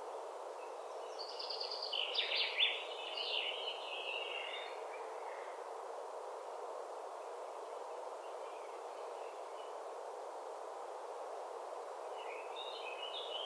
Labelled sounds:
Common Chaffinch (Fringilla coelebs)
- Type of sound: song